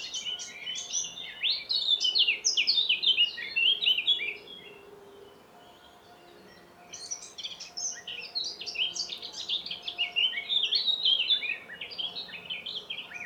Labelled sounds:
Eurasian Blackcap (Sylvia atricapilla)